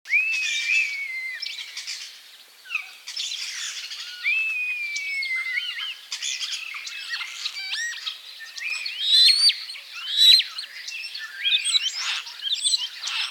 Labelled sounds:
Common Starling (Sturnus vulgaris)
- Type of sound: call, imitation, song
- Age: adult
- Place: Kinderspielplatz Hagenheim/Hofstetten, Landsberg/Lech, Oberbayern, Bayern, Germany
- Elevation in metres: 650
- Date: 2012-03-18 08:11
- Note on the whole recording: Starlings sing in their breeding area around their nisting boxes. One of them sings 4 phrases: artspecific whistle at the beginning, then a long second phase (until 00:30) with a mix of individuel whistles, rattling (Rätschen"), blathering ("Schwätzen") etc., and a lot of imitations: in 00:07 Vanellus vanellus, in 00:16 alarm call of Erithacus rubecula and so on. Phase 3: shorter and lower with cracking (knackenden) and chattering (ratternden) sounds. Phase 4: shrill screeching (Kreischen) with wings flattering. From 00:46 in the foreground a Starling, which prefers a very special rhythm motive, only song in this summer period. I am always fascinated of the artspecfic and different individual whistlings of Starlings! Same Starlings and situation as in XC696691